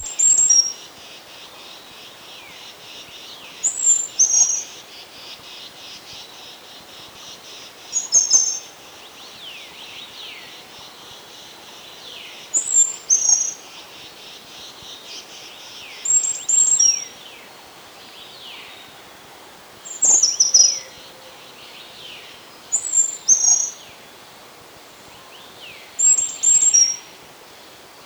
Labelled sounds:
Snowy-browed Flycatcher (Ficedula hyperythra)
- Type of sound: song
- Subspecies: innexa
- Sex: male
- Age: adult
- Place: Ginkgo Hotel Hsi-Tau, Nantou County, Taiwan
- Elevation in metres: 1100
- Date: 1984-07-13 07:50
- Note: One male in understorey of conifer forest above the village